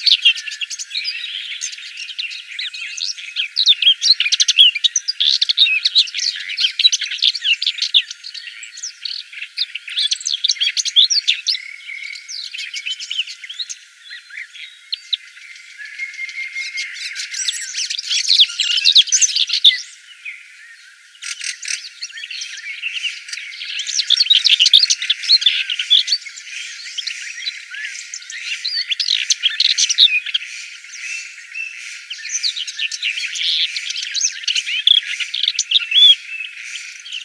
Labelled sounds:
Common Whitethroat (Curruca communis)
- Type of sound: song